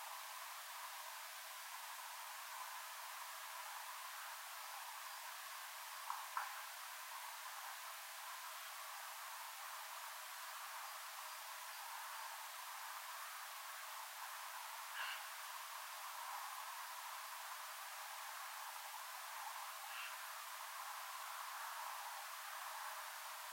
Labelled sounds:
Eurasian Jay (Garrulus glandarius)
- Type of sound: call